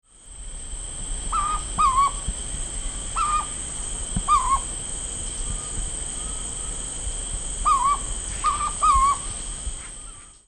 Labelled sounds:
Purple-throated Fruitcrow (Querula purpurata)
- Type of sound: song
- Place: Vila Bela da Santíssima Trindade, Brazil
- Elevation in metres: 200
- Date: 2012-07-23 17:24